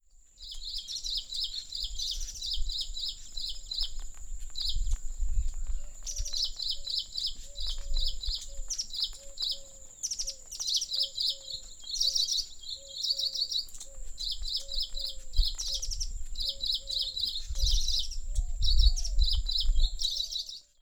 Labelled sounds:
Ashy Prinia (Prinia socialis)
- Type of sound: alarm call
- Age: adult
- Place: Yanam, East Godavari, Andhra Pradesh, India
- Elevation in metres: 10
- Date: 2020-02-25 10:00
- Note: Dispute of a few birds in the shrubs. Ecotone of mangrove forest and agricultural land